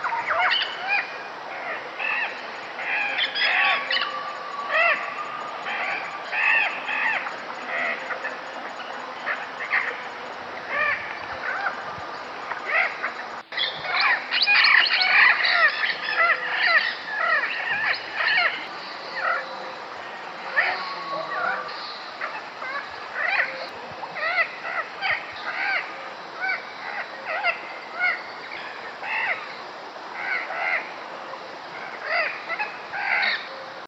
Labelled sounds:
Blue-headed Macaw (Primolius couloni)
- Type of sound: call